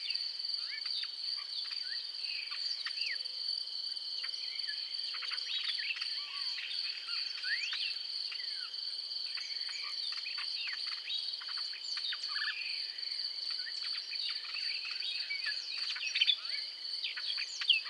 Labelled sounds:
Hooded Oriole (Icterus cucullatus)